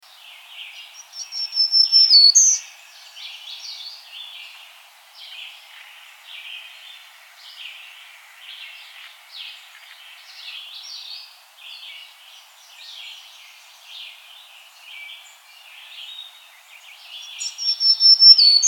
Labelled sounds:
Black-throated Green Warbler (Setophaga virens)
- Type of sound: song
- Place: Stony River Road, Lake Co., Minnesota, United States
- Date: 2007-06-11 06:05